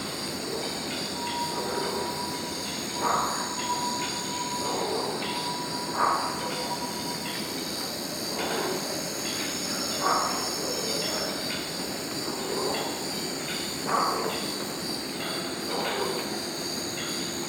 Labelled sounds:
Hylarana mortenseni
- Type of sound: advertisement call